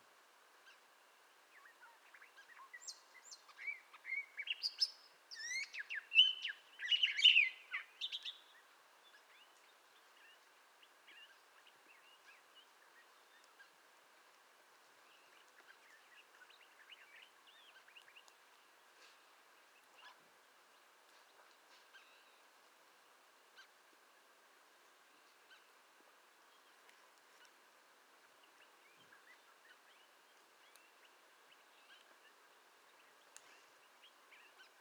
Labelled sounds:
Curve-billed Thrasher (Toxostoma curvirostre)